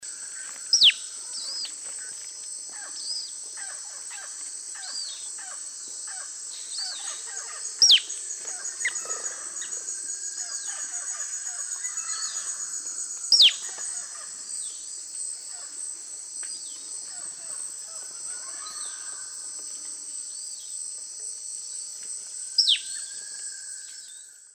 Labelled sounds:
Dot-winged Antwren (Microrhopias quixensis)
- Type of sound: call
- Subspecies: bicolor
- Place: Borba, Amazonas, Brazil
- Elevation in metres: 30
- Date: 2004-08-11 17:04
- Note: Terra firme forest. Natural calls by female. Same call by males in background